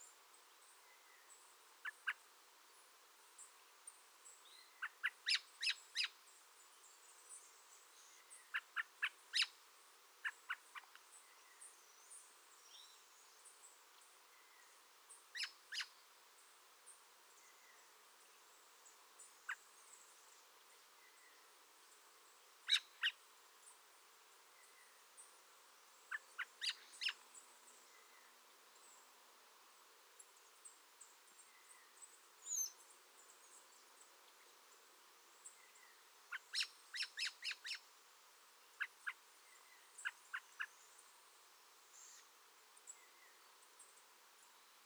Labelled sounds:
Great Thrush (Turdus fuscater)